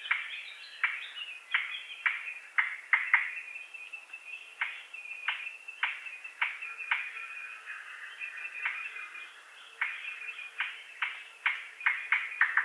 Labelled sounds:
Western Nicator (Nicator chloris)
- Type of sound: song